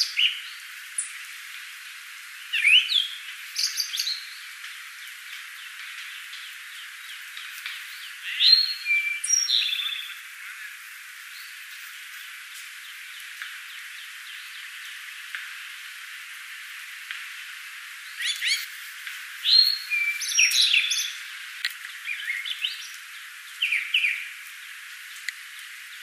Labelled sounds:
Eastern Towhee (Pipilo erythrophthalmus)
- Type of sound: song